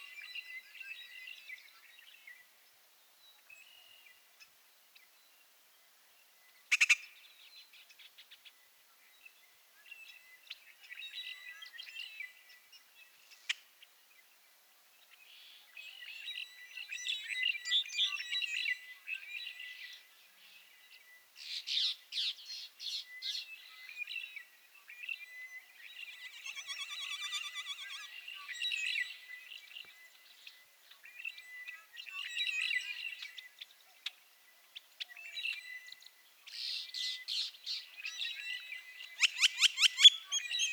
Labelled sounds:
Great-tailed Grackle (Quiscalus mexicanus)
- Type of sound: song